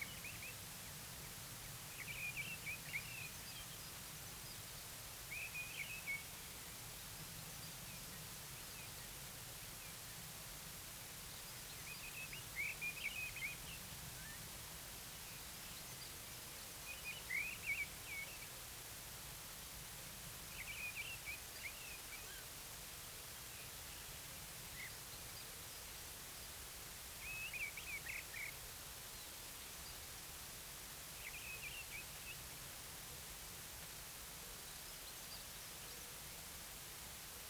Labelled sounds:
Mistle Thrush (Turdus viscivorus)
- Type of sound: song